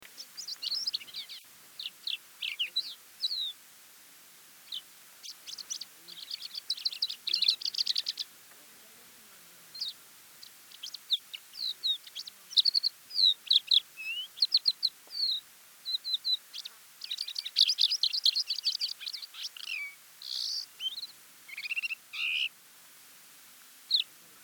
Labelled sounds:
Red-capped Lark (Calandrella cinerea)
- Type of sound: call, song
- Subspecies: cinerea
- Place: Wakkerstroom "Lark Loop", Pixley Ka Seme Local Municipality, Eastvaal District Council, Mpumalanga, South Africa
- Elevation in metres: 1900
- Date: 2019-11-04 12:08
- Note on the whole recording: song from ground